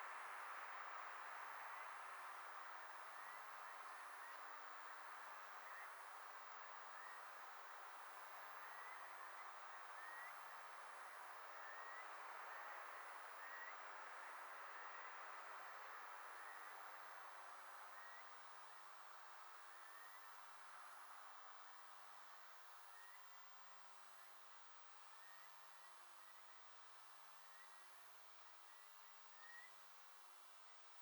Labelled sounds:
Eurasian Curlew (Numenius arquata)
- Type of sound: nocturnal flight call
- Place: Hov, Uppsala, Uppsala län, Sweden
- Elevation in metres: 30
- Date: 2023-04-22 04:22